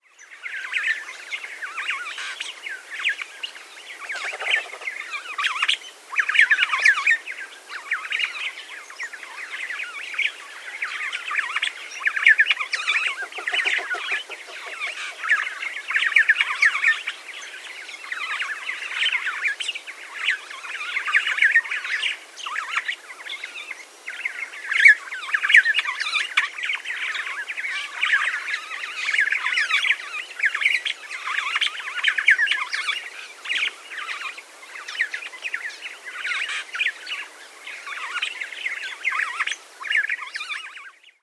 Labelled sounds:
Cape Starling (Lamprotornis nitens)
- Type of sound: song
- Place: Ngciyo (near Kenton-on-Sea), Western District, Eastern Cape, South Africa
- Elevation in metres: 0
- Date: 2016-06-18 11:00
- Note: Calls from a flock of birds in scrub. The "whooshing" sound is the noise made by the wings in flight